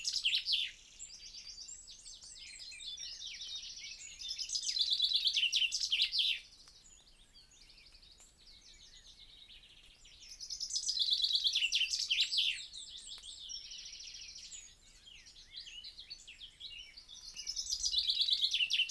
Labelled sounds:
Common Chaffinch (Fringilla coelebs)
- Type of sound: song